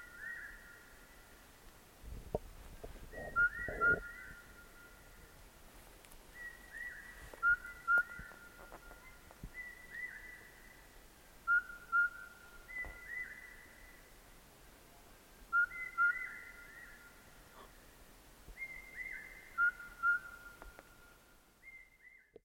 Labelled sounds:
Mountain Scops Owl (Otus spilocephalus)
- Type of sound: call